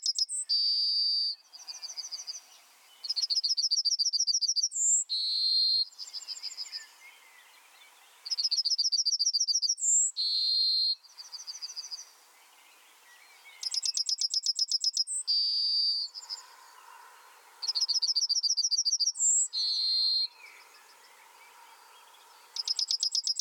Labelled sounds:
Yellowhammer (Emberiza citrinella)
- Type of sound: song